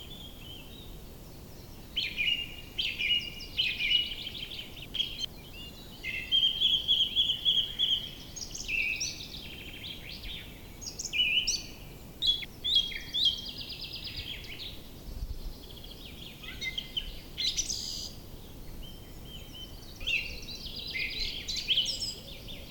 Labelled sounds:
Song Thrush (Turdus philomelos)
- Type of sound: song